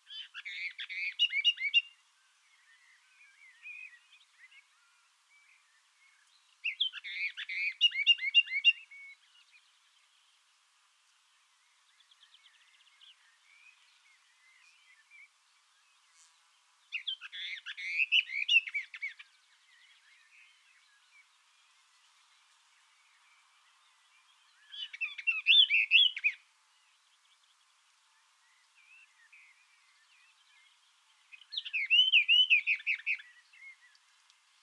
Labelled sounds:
Western Orphean Warbler (Curruca hortensis)
- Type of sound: song